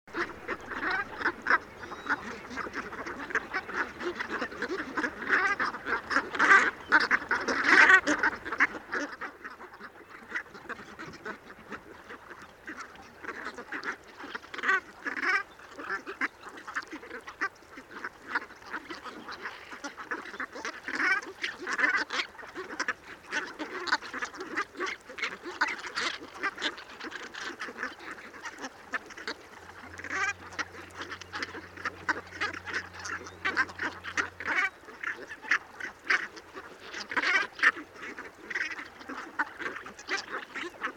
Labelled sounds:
Brant Goose (Branta bernicla)
- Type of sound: call
- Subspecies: bernicla
- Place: Ottenby, Öland, Sweden
- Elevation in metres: 10
- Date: 2011-10-01 07:00